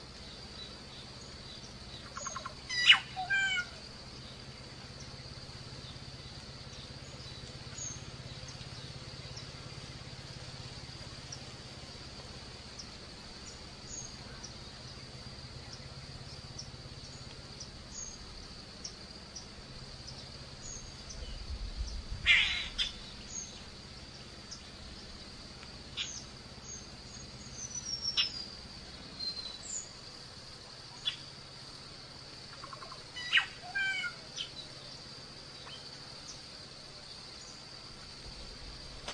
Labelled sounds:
Solitary Cacique (Cacicus solitarius)